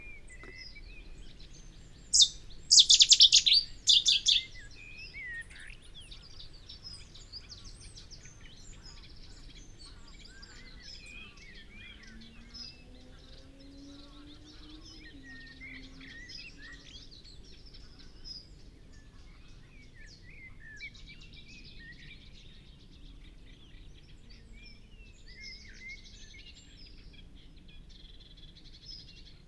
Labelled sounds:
Cetti's Warbler (Cettia cetti)
- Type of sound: song
- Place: Mendip District (near Westhay), Somerset, England, United Kingdom
- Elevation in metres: 0
- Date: 2017-05-14 08:51
- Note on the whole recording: Cetti's warbler song ... not filtered ... parabolic ... background noise